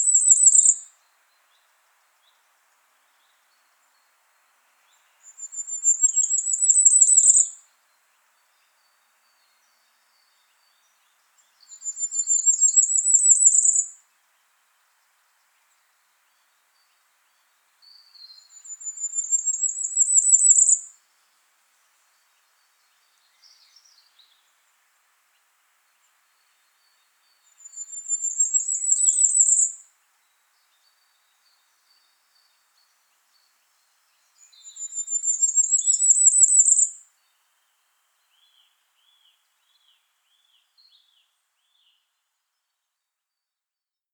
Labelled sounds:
Common Firecrest (Regulus ignicapilla)
- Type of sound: song